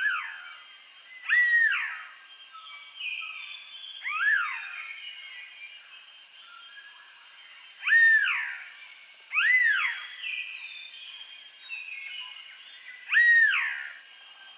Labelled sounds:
Banded Broadbill (Eurylaimus javanicus)